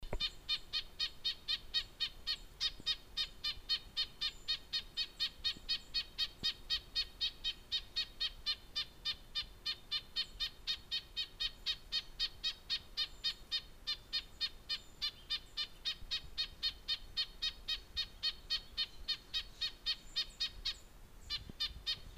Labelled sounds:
Red-breasted Nuthatch (Sitta canadensis)
- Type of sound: alarm call
- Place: Upper Ramsey Canyon, Cochise County, Arizona, United States
- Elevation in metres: 2000
- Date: 2017-08-21 11:00
- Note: Bird was among several RBNUs and a good number of other birds reacting to "pishing" and whistled imitation of MOPO